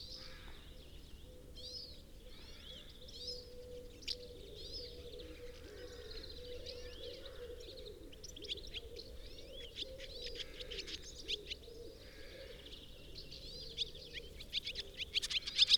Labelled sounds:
Barn Swallow (Hirundo rustica)